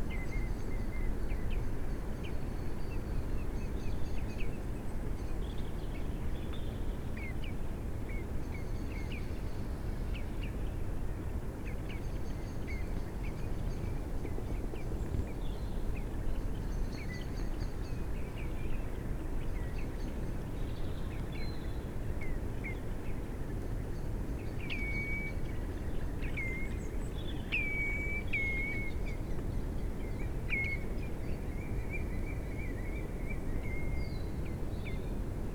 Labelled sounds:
Common Redshank (Tringa totanus)
- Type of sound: call